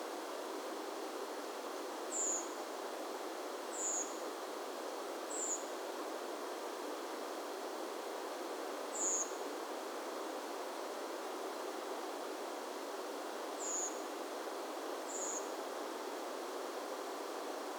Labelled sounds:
Redwing (Turdus iliacus)
- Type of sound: nocturnal flight call
- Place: Avignon, Vaucluse, Provence-Alpes-Côte d'Azur, France
- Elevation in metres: 20
- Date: 2020-11-02 01:30